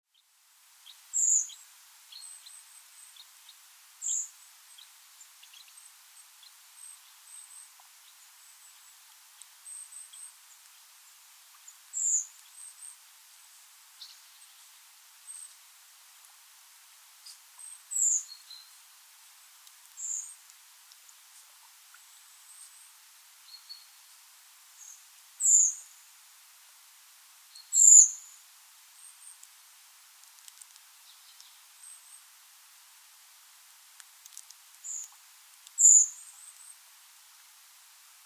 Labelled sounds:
Eurasian Treecreeper (Certhia familiaris)
- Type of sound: call
- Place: Lümanda vald, Saaremaa, Estonia
- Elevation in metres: 0
- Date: 2017-10-22 08:05
- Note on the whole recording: Amplified. Recorded from webcam Beaver (Kobras), Lümanda vald, Saaremaa, Estonia